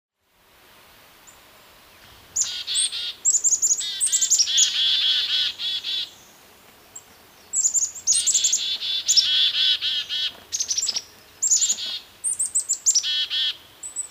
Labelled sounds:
Black-capped Chickadee (Poecile atricapillus)
- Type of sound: call
- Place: Moosehorn NWR, Edmunds Division, Washington Co, Maine, United States
- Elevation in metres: 20
- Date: 2012-05-23 07:38
- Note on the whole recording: three moving through the forest